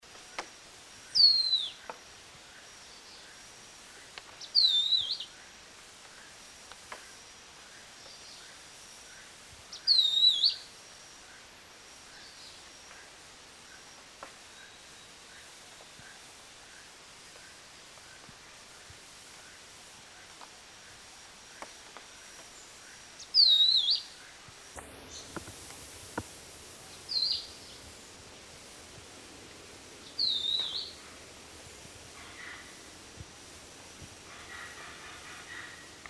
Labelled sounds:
Greenish Elaenia (Myiopagis viridicata)
- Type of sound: song
- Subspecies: placens
- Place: Rio Bravo Research Area, Orange Walk Dist., Belize
- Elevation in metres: 100
- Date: 1994-03-10